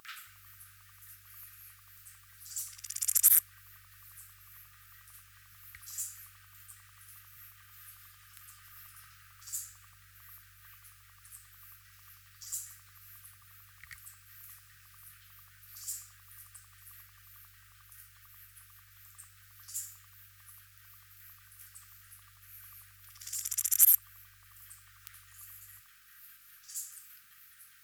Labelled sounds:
Zapatero's Saddle Bush-cricket (Albarracinia zapaterii)
- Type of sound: calling song
- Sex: male
- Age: adult
- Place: Teruel, above Villaroya de los Pinares, Spain
- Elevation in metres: 1300
- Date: 1980-09-19
- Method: studio recording
- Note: Filename: edza8029.wav; tape no.: U21/80g